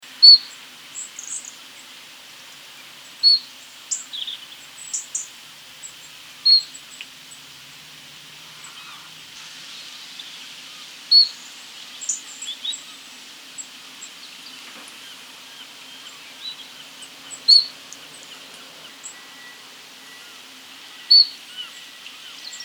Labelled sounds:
Common Chiffchaff (Phylloscopus collybita)
- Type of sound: call
- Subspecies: tristis
- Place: Sashul, Knokke-Heist, West-Vlaanderen, Belgium
- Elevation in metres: 10
- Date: 2015-10-25